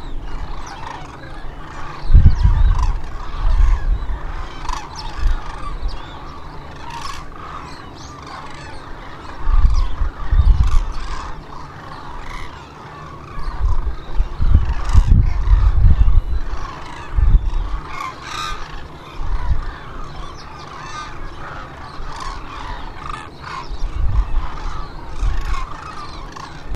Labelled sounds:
Hooded Crane (Grus monacha)
- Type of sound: call